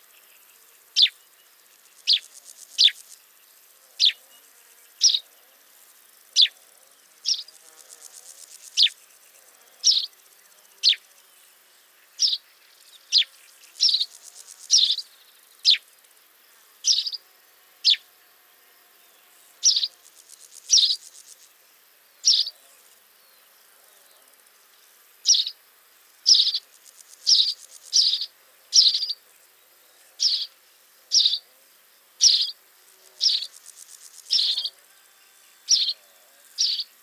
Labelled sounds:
Eurasian Tree Sparrow (Passer montanus)
- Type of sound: call